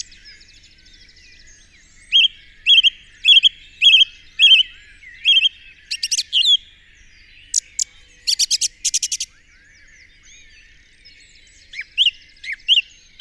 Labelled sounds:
Song Thrush (Turdus philomelos)
- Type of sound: song
- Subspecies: clarkei
- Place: Ryedale District (near Helperthorpe), North Yorkshire, England, United Kingdom
- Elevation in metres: 80
- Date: 2018-04-16 04:00